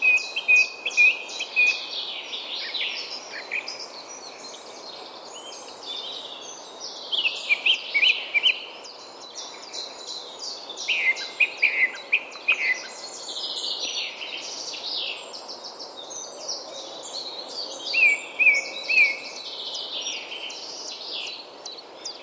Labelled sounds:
Song Thrush (Turdus philomelos)
- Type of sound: song